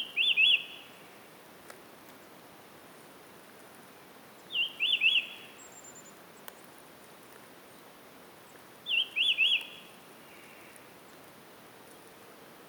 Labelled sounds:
White-whiskered Laughingthrush (Trochalopteron morrisonianum)
- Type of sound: song